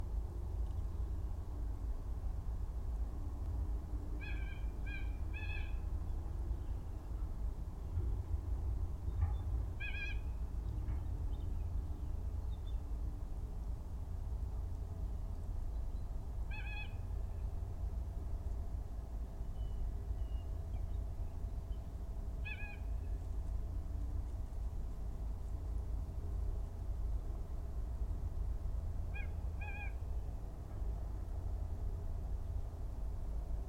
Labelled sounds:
Eurasian Coot (Fulica atra)
- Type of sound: nocturnal flight call
- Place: Jarrow, County Durham, Great Britain, United Kingdom
- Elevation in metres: 30
- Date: 2021-01-23 02:58